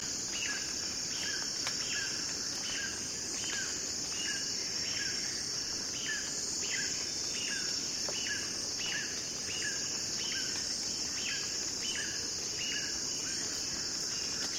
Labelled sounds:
Grey-headed Bristlebill (Bleda canicapillus)
- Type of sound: call
- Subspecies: canicapillus
- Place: Parc National du Banco, Ivory Coast
- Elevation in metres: 30
- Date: 2016-12-19 08:30